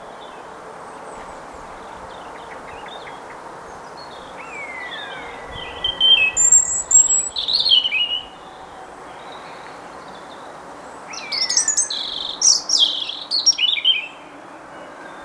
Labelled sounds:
European Robin (Erithacus rubecula)
- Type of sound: song